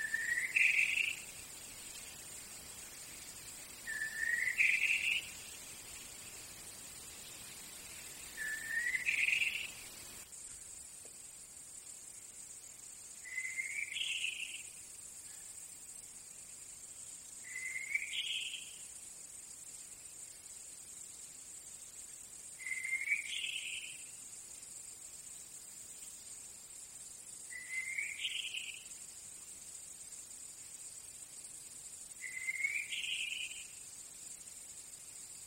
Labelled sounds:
Marbled Wren-Babbler (Turdinus marmoratus)
- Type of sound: song